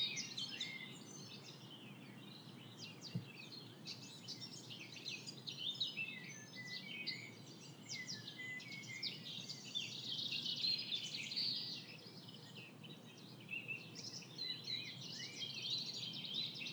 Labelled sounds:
Eurasian Blackcap (Sylvia atricapilla)